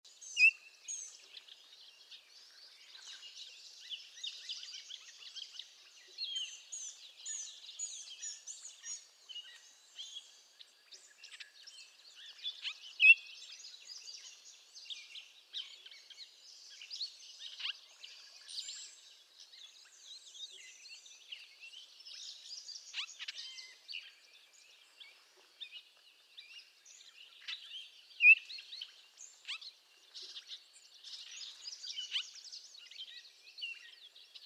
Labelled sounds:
Baltimore Oriole (Icterus galbula)
- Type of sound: call
- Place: Tallgrass Prairie Preserve, Pawhuska, Oklahoma, United States
- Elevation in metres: 300
- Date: 2023-05-08 07:44